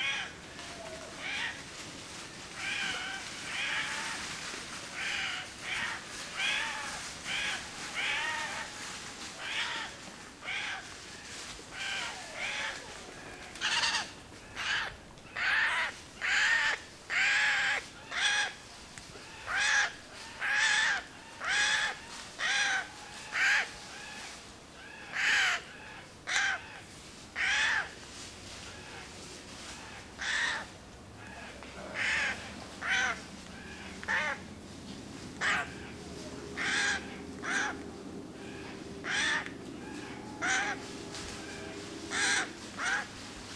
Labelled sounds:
Eurasian Jay (Garrulus glandarius)
- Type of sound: call